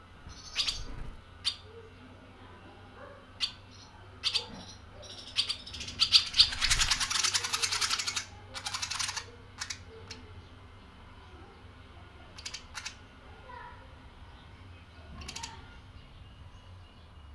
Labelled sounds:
Barn Swallow (Hirundo rustica)
- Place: Comarca Metropolitana de Sevilla (near Coria del Río), Sevilla, Andalucía, Spain
- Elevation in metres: 30
- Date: 2022-02-17 18:00